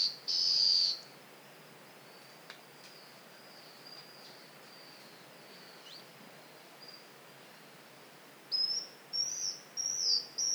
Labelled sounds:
Scaled Antbird (Drymophila squamata)
- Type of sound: song